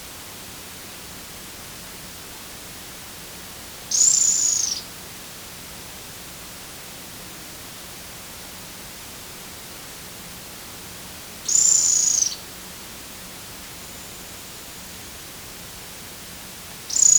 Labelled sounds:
Spotted Barbtail (Premnoplex brunnescens)
- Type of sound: song